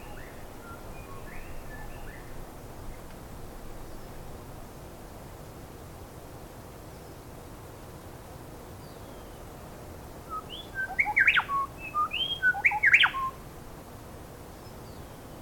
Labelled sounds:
Whiskered Wren (Pheugopedius mystacalis)